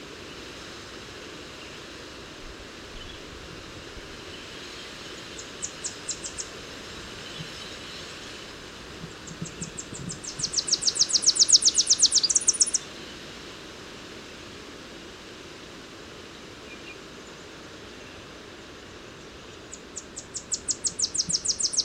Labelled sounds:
Tennessee Warbler (Leiothlypis peregrina)
- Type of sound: song